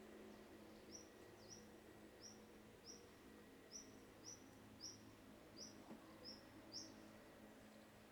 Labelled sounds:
Black Redstart (Phoenicurus ochruros)
- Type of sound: call
- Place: Ulrum, Het Hogeland, Groningen, Netherlands
- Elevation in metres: 0
- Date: 2022-08-14 21:47